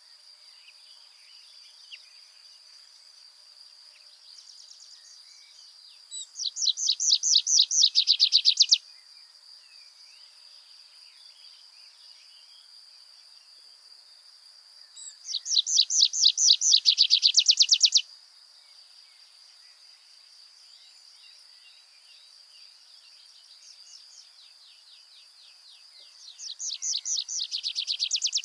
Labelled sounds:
Tree Pipit (Anthus trivialis)